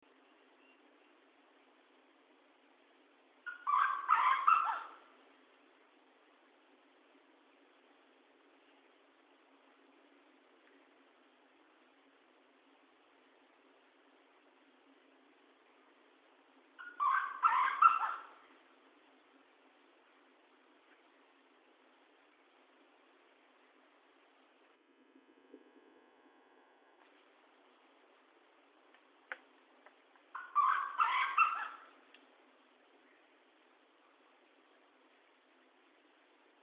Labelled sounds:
Grey Junglefowl (Gallus sonneratii)
- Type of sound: call
- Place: Sancordem VP (near Aglote), South Goa, Goa, India
- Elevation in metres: 70
- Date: 2013-11-10 18:00
- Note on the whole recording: Two individuals calling from two directions